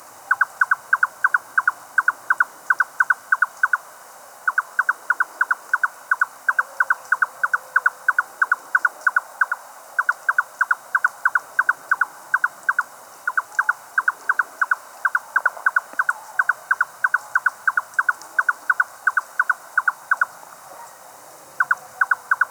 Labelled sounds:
Red-necked Nightjar (Caprimulgus ruficollis)
- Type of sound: song
- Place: El Condado (near Almonte), Huelva, Andalucía, Spain
- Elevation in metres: 0
- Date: 2018-05-04 21:30